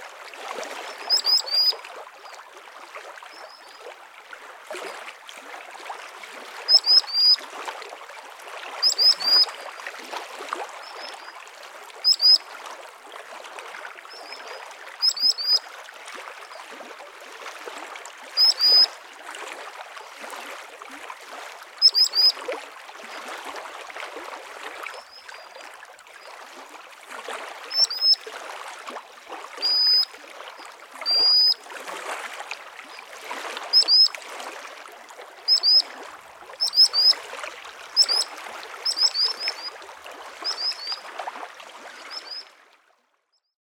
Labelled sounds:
Common Sandpiper (Actitis hypoleucos)